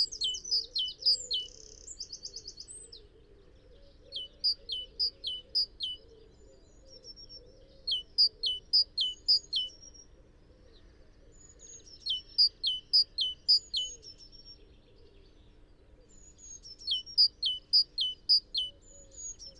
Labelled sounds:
Great Tit (Parus major)
- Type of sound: song